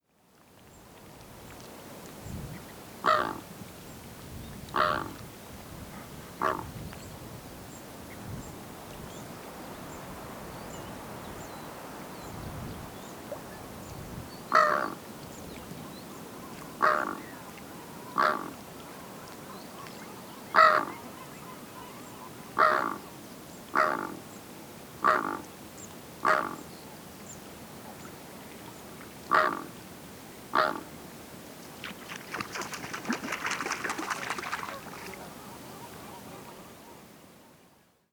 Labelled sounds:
Greater Flamingo (Phoenicopterus roseus)
- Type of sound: call
- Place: Saintes-Maries-de-la-Mer, Bouches-du-Rhône, Provence-Alpes-Côte d'Azur, France
- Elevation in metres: 0
- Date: 2020-06-03 10:00
- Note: MixPre 3 II / SennheiserME66-K6